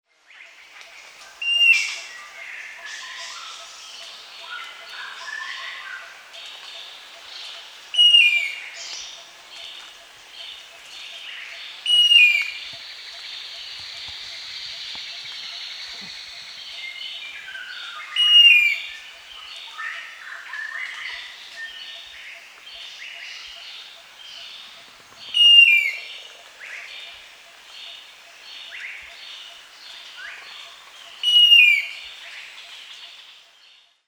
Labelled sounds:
Silver-breasted Broadbill (Serilophus lunatus)
- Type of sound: song
- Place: Kaeng Krachan, Thailand
- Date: 2009-03-19